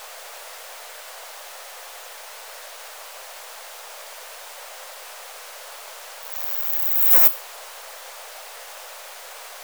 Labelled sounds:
Pelopponesian Bright Bush-cricket (Poecilimon artedentatus)
- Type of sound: calling song
- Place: Akhaia, Kalanos am Nordr.d.Erymanthos, Greece
- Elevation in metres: 650
- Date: 1980-07-09